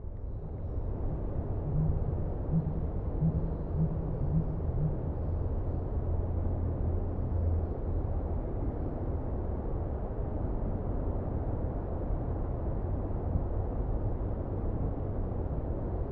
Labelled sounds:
Sooty Grouse (Dendragapus fuliginosus)
- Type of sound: song
- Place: Silver Falls SP SW, Marion County, Oregon, United States
- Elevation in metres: 550
- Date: 2018-04-14 15:07
- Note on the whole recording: Recording amplified. Low pass filter 6db